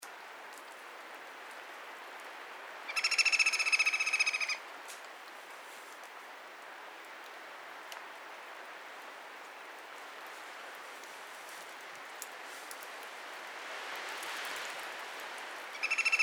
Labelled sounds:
Andean Flicker (Colaptes rupicola)
- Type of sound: song
- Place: Above Salala, Piura, Peru
- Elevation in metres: 3200
- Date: 2014-06-16 10:00
- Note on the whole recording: Natural song from a bird perched about 4m up on dead branch above elfin woodland at treeline. The 'ebb and flow' of the voice is probably due to wind